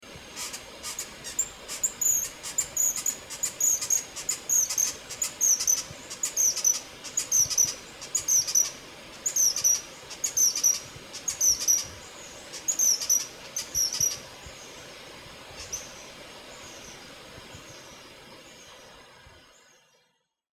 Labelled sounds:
White-whiskered Puffbird (Malacoptila panamensis)
- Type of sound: call
- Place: Bocana de Puriscal, San José, Costa Rica
- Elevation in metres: 650
- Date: 2021-09-17 09:30